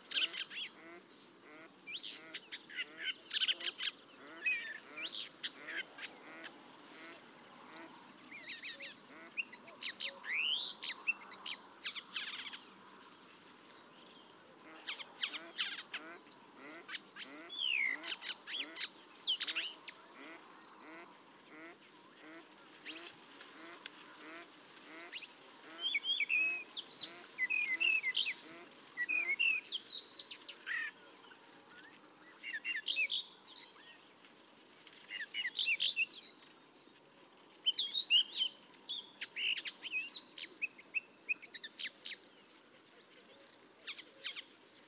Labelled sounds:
Paddyfield Warbler (Acrocephalus agricola)